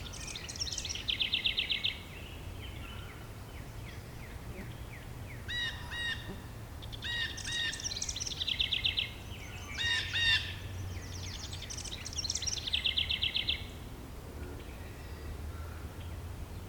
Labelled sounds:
House Wren (Troglodytes aedon)
- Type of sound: song